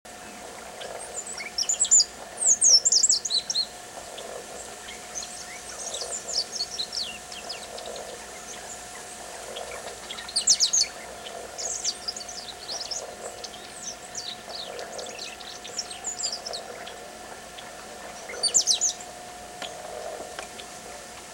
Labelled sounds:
Shiny Cowbird (Molothrus bonariensis)
- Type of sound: song
- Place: Estância Santa Maria - Jaguarão, Rio Grande do Sul, Brazil
- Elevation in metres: 25
- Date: 2006-05-22 08:42